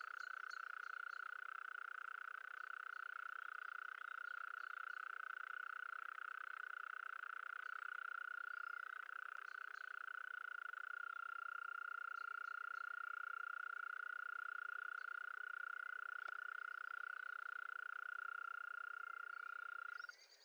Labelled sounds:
European mole cricket (Gryllotalpa gryllotalpa)
- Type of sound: calling song